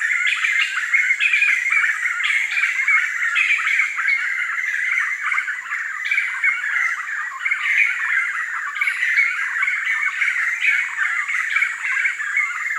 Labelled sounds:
Black-fronted Nunbird (Monasa nigrifrons)